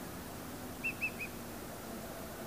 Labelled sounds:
Eurasian Whimbrel (Numenius phaeopus)
- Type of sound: nocturnal flight call
- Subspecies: phaeopus
- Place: IJsselstein, IJsselstein, Utrecht, Netherlands
- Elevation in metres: 0
- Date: 2020-08-27 00:31
- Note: A short-call of the Whimbrel